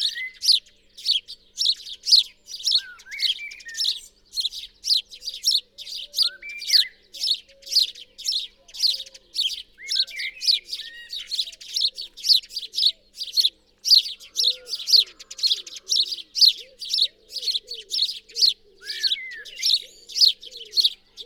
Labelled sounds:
House Sparrow (Passer domesticus)
- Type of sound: call